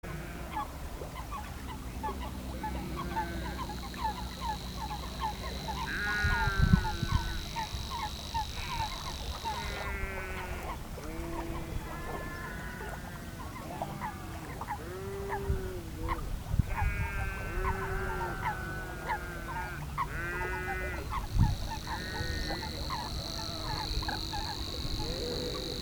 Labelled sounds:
Savi's Warbler (Locustella luscinioides)
- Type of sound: song
- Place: Priyutnenskiy rayon, Respublika Kalmykiya, Russian Federation
- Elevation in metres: 10
- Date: 2017-04-13 06:00